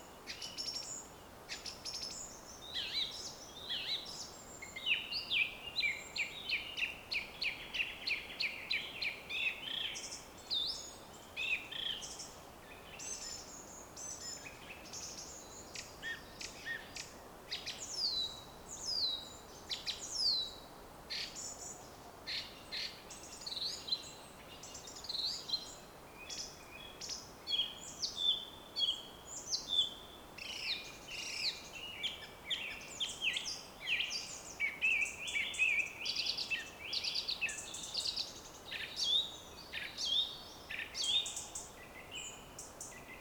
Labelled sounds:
Song Thrush (Turdus philomelos)
- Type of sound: song